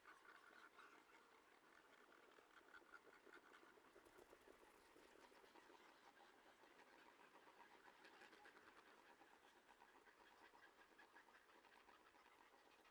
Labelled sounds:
Antarctic Petrel (Thalassoica antarctica)